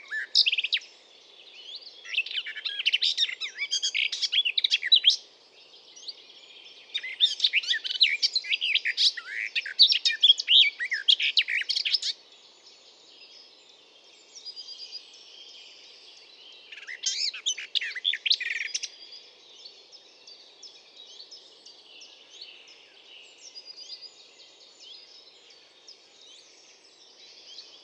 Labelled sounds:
Garden Warbler (Sylvia borin)
- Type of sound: song